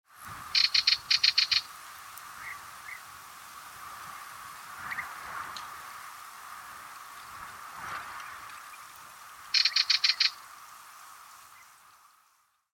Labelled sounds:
Sardinian Warbler (Curruca melanocephala)
- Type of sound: call
- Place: Općina Pag, Zadarska županija, Croatia
- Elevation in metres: 10
- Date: 2021-08-18 11:00